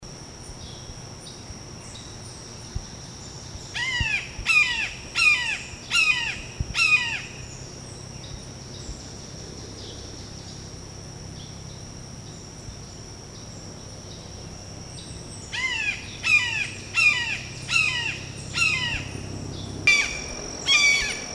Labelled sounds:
Red-shouldered Hawk (Buteo lineatus)
- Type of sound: call
- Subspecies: lineatus
- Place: Knoxville, Tennessee, United States
- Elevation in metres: 100
- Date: 2010-06-16
- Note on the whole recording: One of four birds two adults and two juveniles breeding in the neighborhood, adult was the only one I saw calling, two recordings pasted together